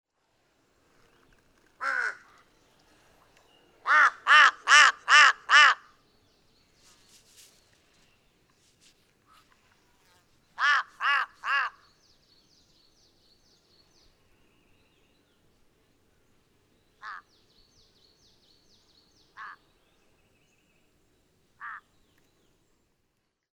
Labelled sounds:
Large-billed Crow (Corvus macrorhynchos)
- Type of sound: call
- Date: 2019-04-20 5:56